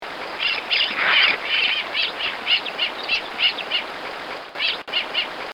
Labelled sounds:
White-eyed Parakeet (Psittacara leucophthalmus)
- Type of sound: call
- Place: Macuco Farm - Sta Rita de Ouro Preto MG, Brazil
- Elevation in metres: 973
- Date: 2007-05-12 8:33
- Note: Flying